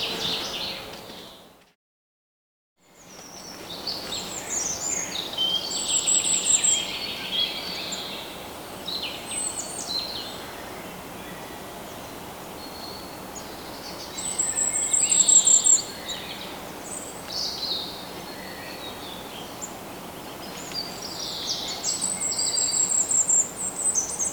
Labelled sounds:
Common Firecrest (Regulus ignicapilla)
- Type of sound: song